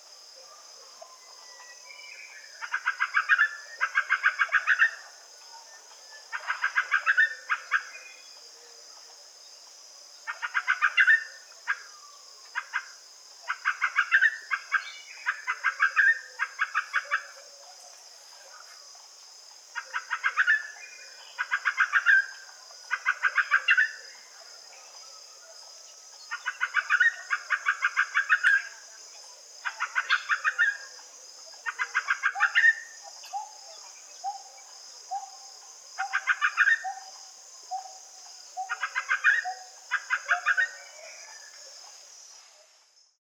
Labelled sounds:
Little Greenbul (Eurillas virens)
- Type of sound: call